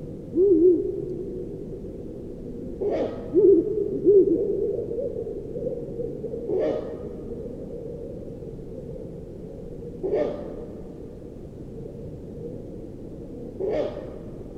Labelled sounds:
Ural Owl (Strix uralensis)